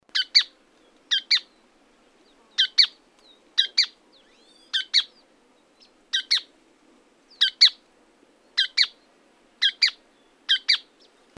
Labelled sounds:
Hoary-throated Spinetail (Synallaxis kollari)
- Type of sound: song
- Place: Roraima. Rio Uraricoera. Ferry on RR-319, Brazil
- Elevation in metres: 95
- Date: 2001-07-13 11:09
- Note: Embankment with bushes in marsh - single bird, by unfinished nest - same bird as recorded in XC319383, now 10 minutes after playback - bird behaving naturally, with throat feathers no longer ruffled - this is a fourth individual, different from those recorded in XC317474, XC317475 and XC317476